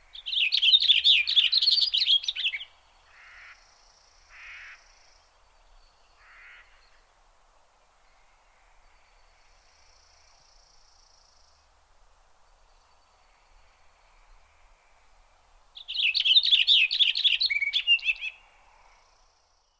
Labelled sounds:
Cassin's Finch (Haemorhous cassinii)
- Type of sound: song